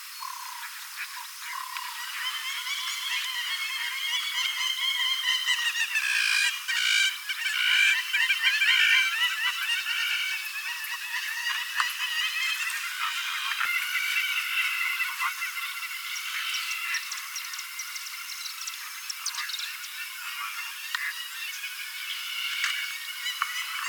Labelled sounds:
Hamerkop (Scopus umbretta)
- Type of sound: call
- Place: Babati, Manyara Region, Tanzania
- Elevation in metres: 1100
- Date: 2018-06-14 10:30